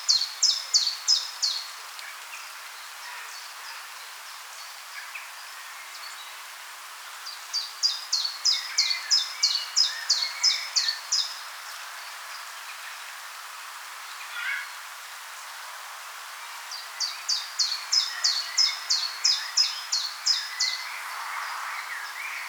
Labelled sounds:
Common Chiffchaff (Phylloscopus collybita)
- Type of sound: song